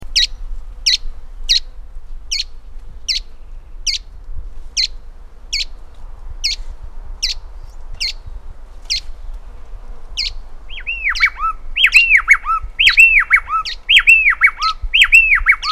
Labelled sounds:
Sooty-fronted Spinetail (Synallaxis frontalis)
- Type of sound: call
- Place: Belo Oriente, Belo Oriente, Minas Gerais, Brazil
- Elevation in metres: 260
- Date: 2015-07-18 10:00